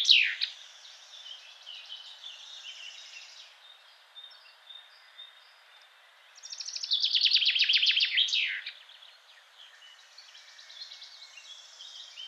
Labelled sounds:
Common Chaffinch (Fringilla coelebs)
- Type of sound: song